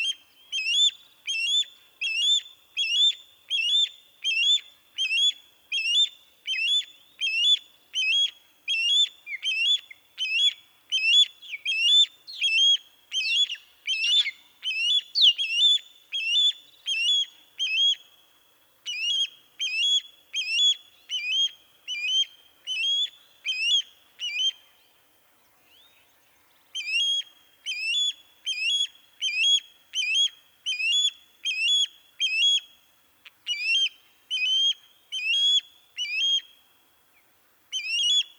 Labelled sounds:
Western Osprey (Pandion haliaetus)